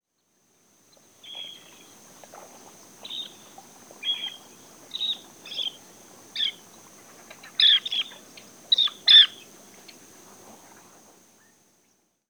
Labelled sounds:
Dunlin (Calidris alpina)
- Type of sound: call, flight call
- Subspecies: sakhalina
- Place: Jiuduansha Wetland National Nature Reserve, Shanghai, China
- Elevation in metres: 0
- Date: 2023-09-08 05:43